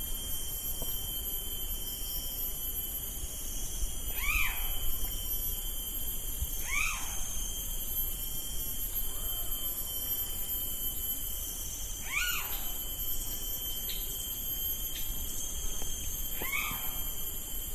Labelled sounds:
Banded Broadbill (Eurylaimus javanicus)